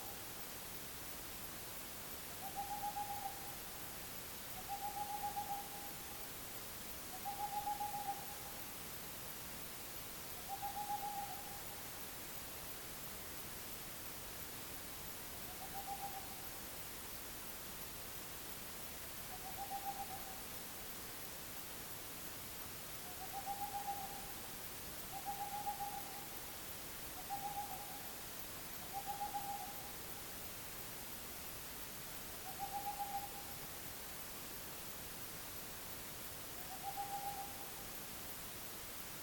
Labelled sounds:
Boreal Owl (Aegolius funereus)